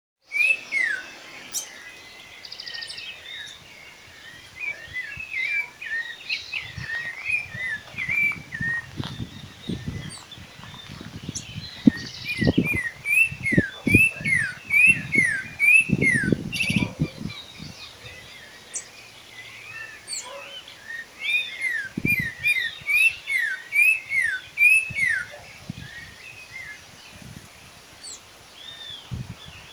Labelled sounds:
Rufous-bellied Thrush (Turdus rufiventris)
- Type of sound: song
- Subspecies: rufiventris
- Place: Pelotas, Pelotas, Rio Grande do Sul, Brazil
- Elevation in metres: 10
- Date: 2015-10-03 05:45